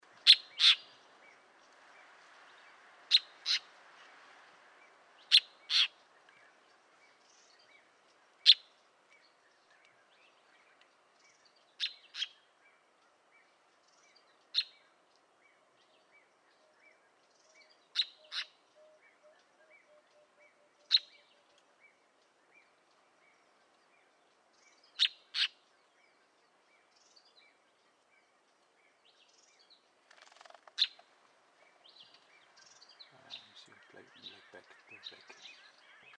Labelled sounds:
Black-backed Puffback (Dryoscopus cubla)
- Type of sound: call
- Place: Mkhuze Game Reserve, Kwazulu-Natal, South Africa
- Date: 2014-11-03 12:00